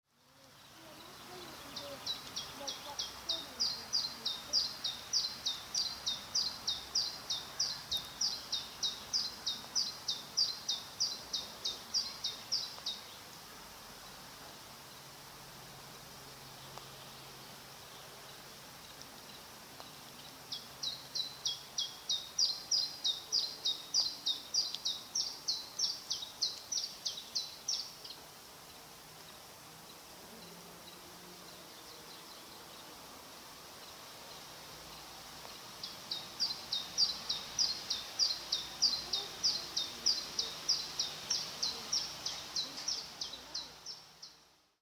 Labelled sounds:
Common Chiffchaff (Phylloscopus collybita)
- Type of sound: song
- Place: Veittijärvi, Ylöjärvi, Pirkanmaa, Finland
- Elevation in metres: 130
- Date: 2014-06-15 15:59